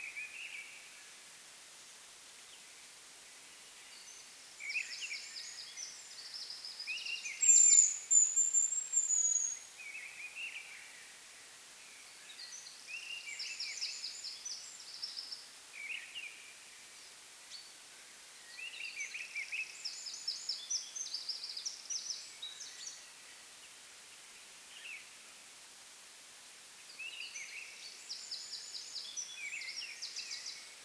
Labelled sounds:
Hazel Grouse (Tetrastes bonasia)
- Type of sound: song